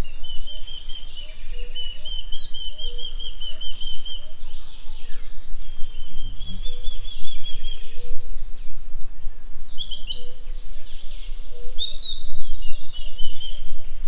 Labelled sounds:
Piratic Flycatcher (Legatus leucophaius)
- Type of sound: song